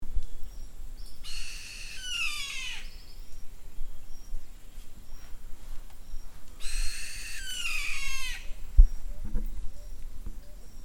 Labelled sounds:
Yellow-headed Caracara (Milvago chimachima)
- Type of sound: song
- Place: Santa Fé de Antioquia, Antioquia, Colombia
- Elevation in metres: 800
- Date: 2017-06-25 11:00